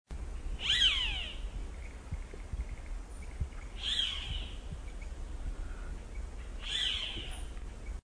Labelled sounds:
Roadside Hawk (Rupornis magnirostris)
- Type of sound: call
- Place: Reserva Guaraní, Misiones, -26.55, -54.13, Argentina
- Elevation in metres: 460
- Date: 2005-04-04 09:30